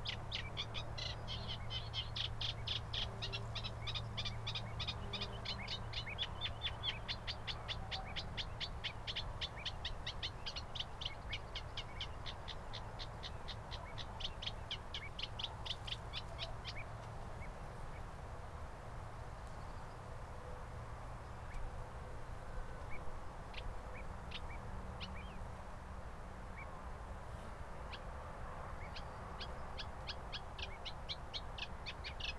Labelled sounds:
Eurasian Reed Warbler (Acrocephalus scirpaceus)